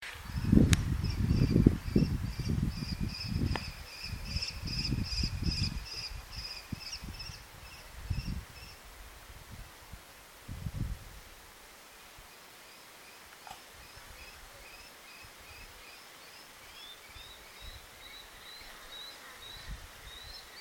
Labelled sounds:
Common Kestrel (Falco tinnunculus)
- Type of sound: begging call
- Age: juvenile
- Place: Gmina Leszno, Grądy village, Powiat warszawski zachodni, Mazowieckie, Poland
- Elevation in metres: 90
- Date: 2023-07-27 11:30
- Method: in the hand
- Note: 4 juv. feeding by M i F, a few meters next to a nest